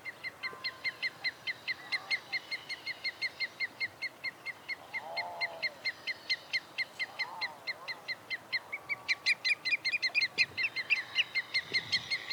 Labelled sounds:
Common Redshank (Tringa totanus)
- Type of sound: call